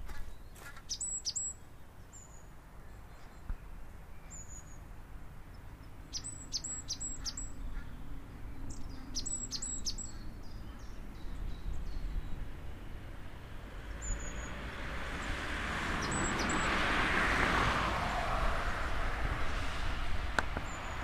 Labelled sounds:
Great Tit (Parus major)
- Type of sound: song